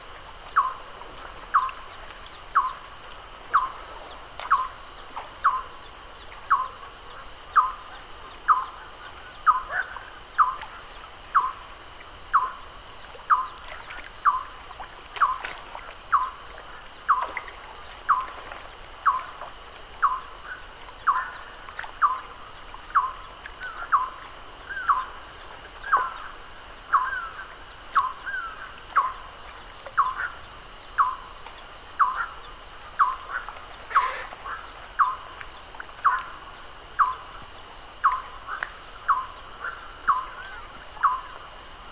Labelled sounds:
Band-tailed Nighthawk (Nyctiprogne leucopyga)
- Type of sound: song